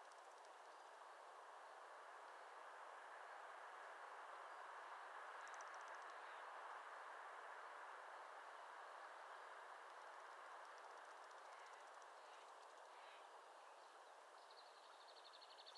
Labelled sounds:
Steller's Jay (Cyanocitta stelleri)
- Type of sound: call